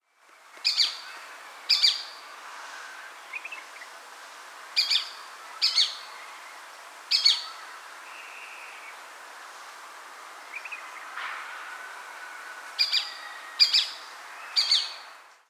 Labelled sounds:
Black Drongo (Dicrurus macrocercus)
- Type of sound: alarm call
- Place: Mellat Park, Minab, Hormozgan Province, Iran
- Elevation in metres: 40
- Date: 2019-12-02 15:30
- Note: Same bird as XC514815 and XC514817. High-pass filtered (1500Hz, 12dB)